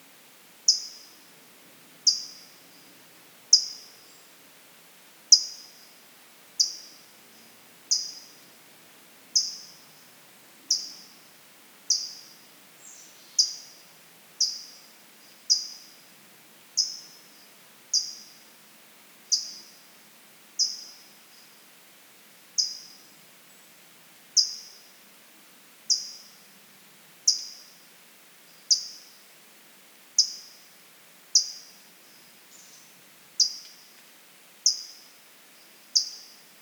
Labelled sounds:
Hooded Warbler (Setophaga citrina)
- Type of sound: call